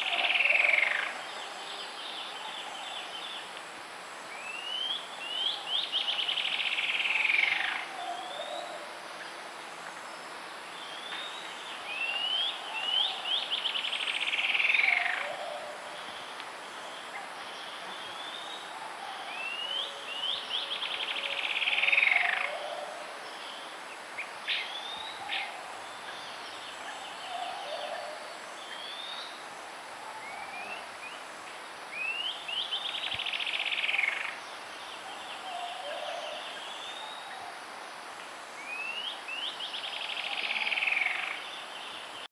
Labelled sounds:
Bluish-slate Antshrike (Thamnomanes schistogynus)
- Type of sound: song